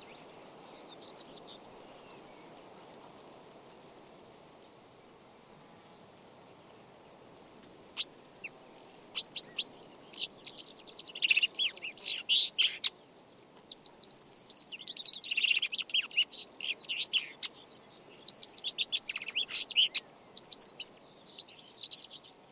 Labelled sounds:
Red-backed Shrike (Lanius collurio)